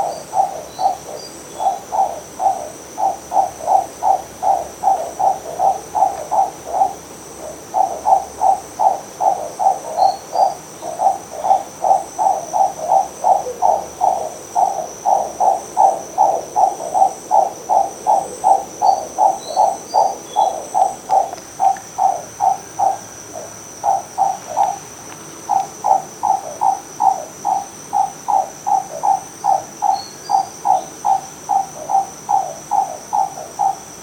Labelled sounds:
Large-tailed Nightjar (Caprimulgus macrurus)
- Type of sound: call